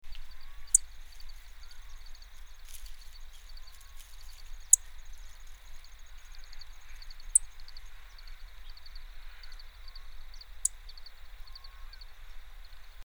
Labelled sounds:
LeConte's Sparrow (Ammospiza leconteii)
- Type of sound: alarm call
- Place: Prairie Green, Kane County, Illinois, United States
- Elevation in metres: 220
- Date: 2019-10-24 17:03
- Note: Same individual as XC504155